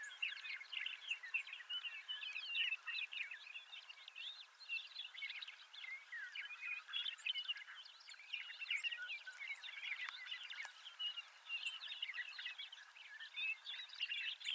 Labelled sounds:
Western Meadowlark (Sturnella neglecta)